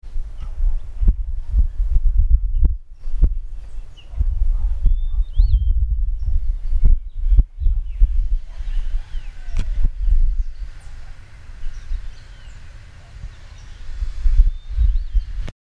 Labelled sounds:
Grey Monjita (Nengetus cinereus)
- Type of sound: call
- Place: Iporá, State of Goiás, Brazil
- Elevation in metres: 600
- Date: 2015-10-16 06:45
- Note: In burned altered cerrado at IF's school farm, in the company of Iago Bueno Magalhães